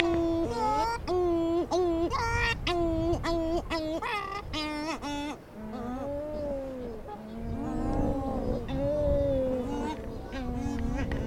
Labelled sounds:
Cory's Shearwater (Calonectris borealis)
- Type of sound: song
- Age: adult
- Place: Selvagem Grande, Ilhas Selvagens, Portugal
- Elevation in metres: 100
- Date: 2016-03-24 23:12